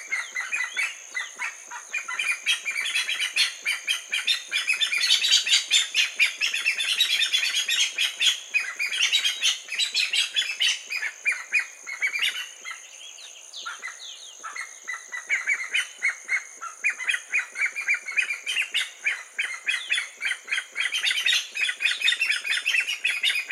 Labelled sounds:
Woodford's Rail (Hypotaenidia woodfordi)
- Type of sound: song